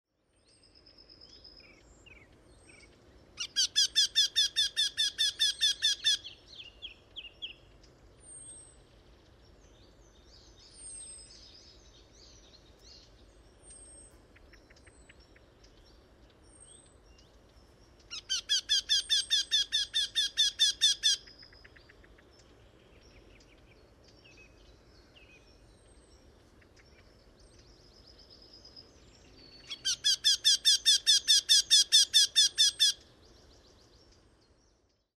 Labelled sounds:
Eurasian Wryneck (Jynx torquilla)
- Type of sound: song
- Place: Ängelholm Municipality, Skåne län, Sweden
- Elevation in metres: 0
- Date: 2020-06-10 10:00